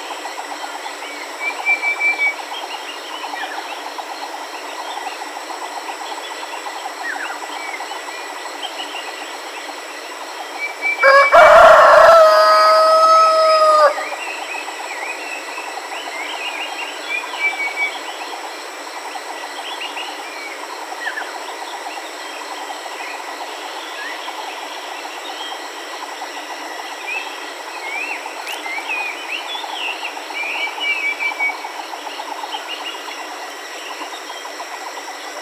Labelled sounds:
Rufous-capped Babbler (Cyanoderma ruficeps)
- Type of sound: song